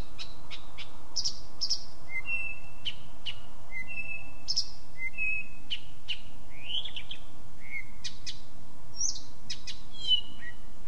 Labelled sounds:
Blyth's Reed Warbler (Acrocephalus dumetorum)
- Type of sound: song